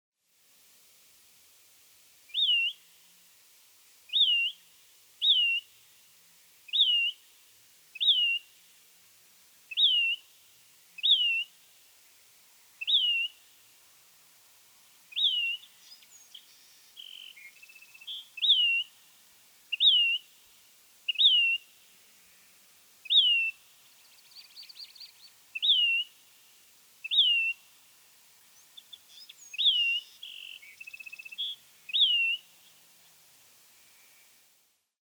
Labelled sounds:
Say's Phoebe (Sayornis saya)
- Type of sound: song
- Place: Hwy 166, Fort Davis, Texas, United States
- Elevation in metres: 1600
- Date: 2012-04-05 09:22